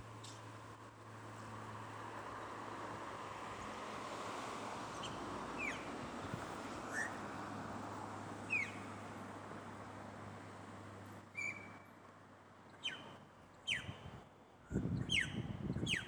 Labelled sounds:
Australasian Figbird (Sphecotheres vieilloti)
- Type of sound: song